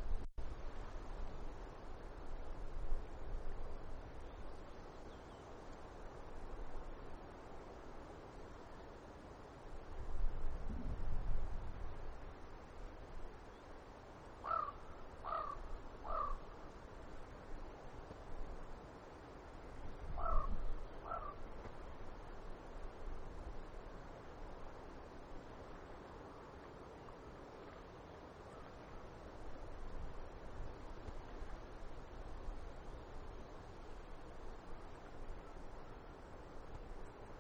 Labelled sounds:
Northern Raven (Corvus corax)
- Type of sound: call